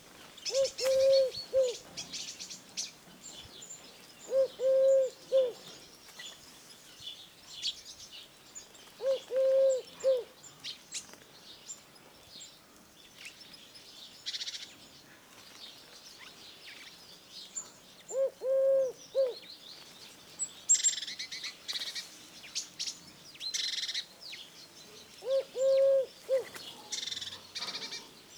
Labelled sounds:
Eurasian Collared Dove (Streptopelia decaocto)